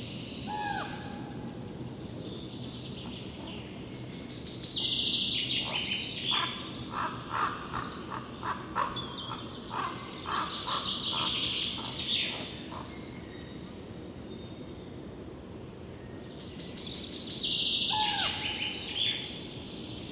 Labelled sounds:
Northern Raven (Corvus corax)